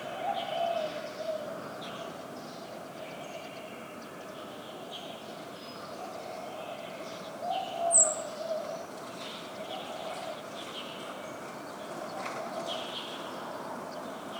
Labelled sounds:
Pale Thrush (Turdus pallidus)
- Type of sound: call